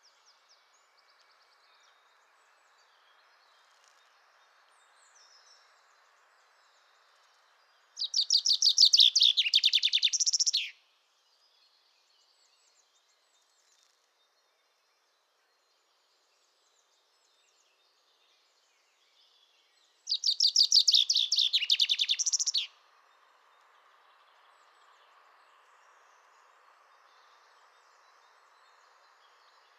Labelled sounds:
Common Chaffinch (Fringilla coelebs)
- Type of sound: song